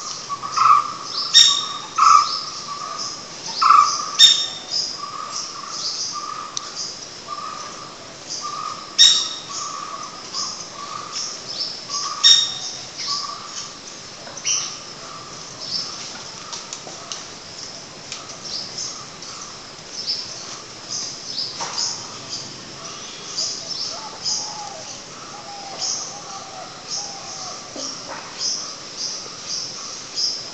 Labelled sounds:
Streak-throated Woodpecker (Picus xanthopygaeus)
- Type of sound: call